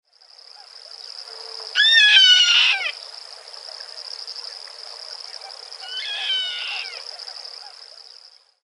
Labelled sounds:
Chimango Caracara (Milvago chimango)
- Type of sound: call
- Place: Saladillo, Buenos Aires, Argentina